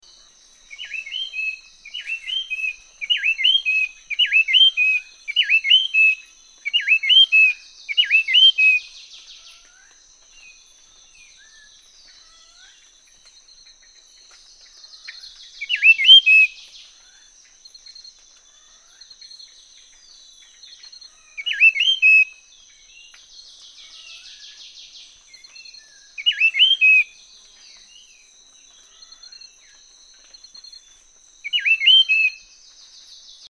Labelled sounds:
White-breasted Wood Wren (Henicorhina leucosticta)
- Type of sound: song
- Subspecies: inornata
- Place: La Union Road, 6.5 km NW of Alto Tambo, Esmeraldas, Ecuador
- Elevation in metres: 680
- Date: 2011-07-31 06:20
- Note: natural vocalization; song from one of four birds in the area